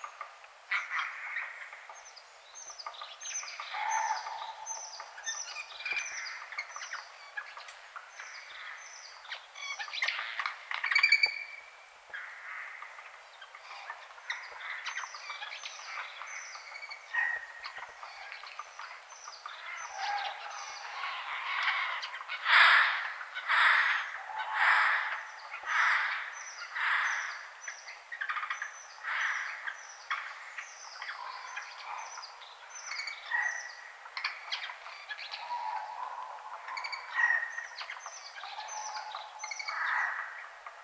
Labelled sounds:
Eurasian Jay (Garrulus glandarius)